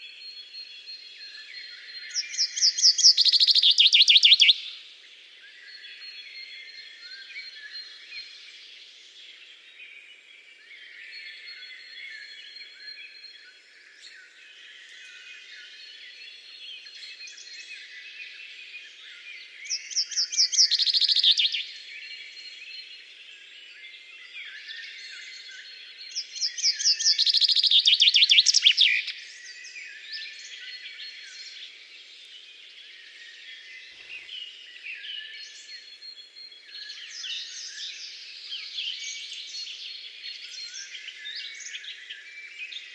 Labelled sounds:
Common Chaffinch (Fringilla coelebs)
- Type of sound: song